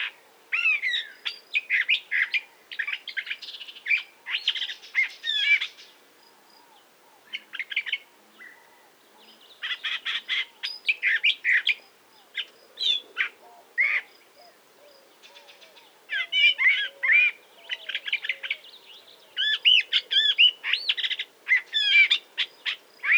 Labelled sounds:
Crissal Thrasher (Toxostoma crissale)
- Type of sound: song